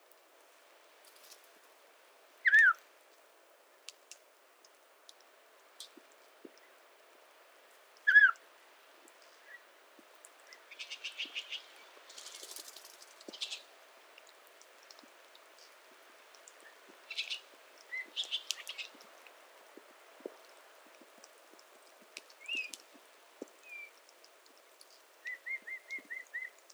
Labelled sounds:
Canada Jay (Perisoreus canadensis)
- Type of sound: call
- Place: Clover Flats Campground, Yakima County, Washington, United States
- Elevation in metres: 1900
- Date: 2016-10-09 08:30
- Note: As soon as we brought out the food for breakfast, this group of "camp robbers" showed up looking for a handout